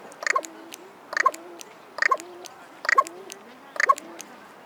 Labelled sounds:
Carrion Crow (Corvus corone)
- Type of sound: call
- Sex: female
- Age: adult
- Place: Garden of the botanical school (near Paris), Arrondissement de Paris, Île-de-France, France
- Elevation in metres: 40
- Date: 2020-03-09 17:30
- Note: Ringed crow W003 (territorial female) clucking during defence display against encroaching neighbours. Distance: <3m Edits: none Equipment: Sennheiser ME66 + Olympus LS-12